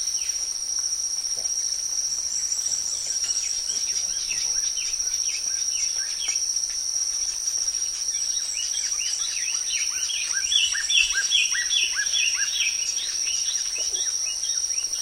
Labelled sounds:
Brown Tit-Babbler (Macronus striaticeps)
- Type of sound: call